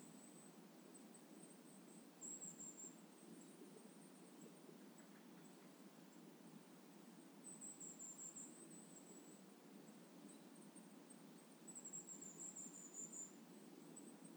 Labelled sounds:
Goldcrest (Regulus regulus)
- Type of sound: call